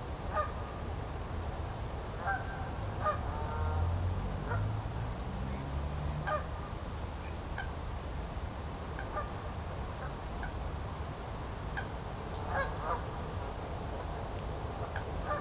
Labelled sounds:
Canada Goose (Branta canadensis)